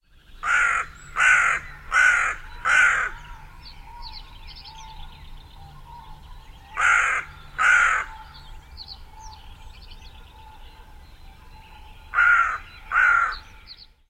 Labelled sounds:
Hooded Crow (Corvus cornix)
- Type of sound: call
- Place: Tellervonkatu, City Center, Jyväskylä, Central Finland, Finland
- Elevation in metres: 100
- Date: 2009-05-10 07:00